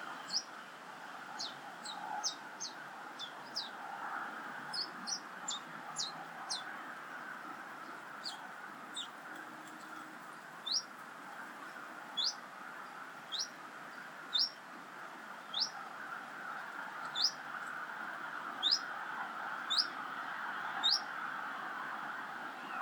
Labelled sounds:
Common Chiffchaff (Phylloscopus collybita)